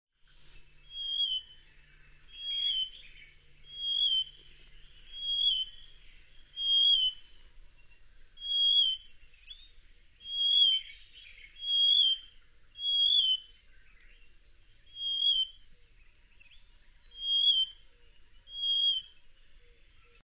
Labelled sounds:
Forest Robin (Stiphrornis erythrothorax)
- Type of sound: song
- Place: Ebekawopa (Abrafo)--"stingless bee center" forest patch, Ghana
- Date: 2022-03-23 07:00